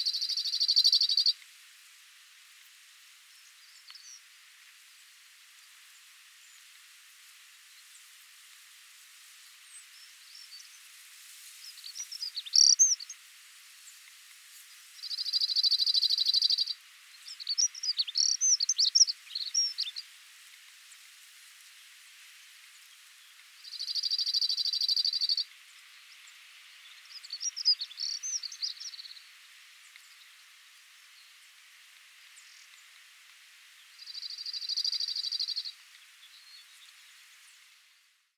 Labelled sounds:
Cirl Bunting (Emberiza cirlus)
- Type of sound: song